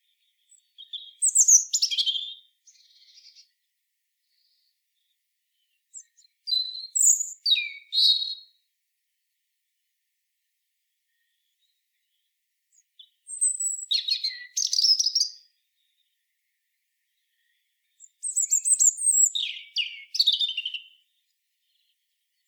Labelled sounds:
European Robin (Erithacus rubecula)
- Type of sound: song